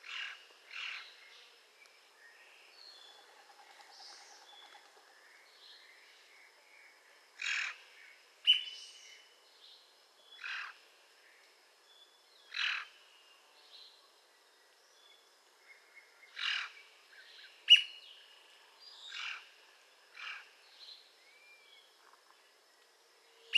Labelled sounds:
Squirrel Cuckoo (Piaya cayana)
- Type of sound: call